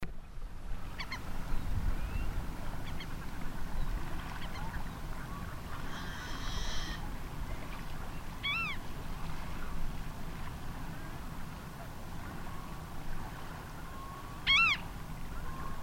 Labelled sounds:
Franklin's Gull (Leucophaeus pipixcan)
- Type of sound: call
- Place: Hope Lake, Glacier County, Montana, United States
- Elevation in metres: 1200
- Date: 2016-05-15 14:08